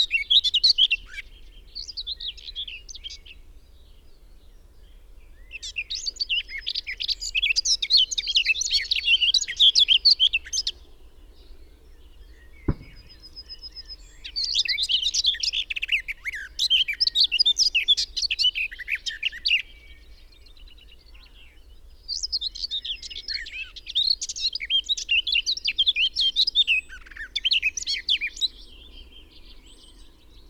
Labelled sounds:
Garden Warbler (Sylvia borin)
- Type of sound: song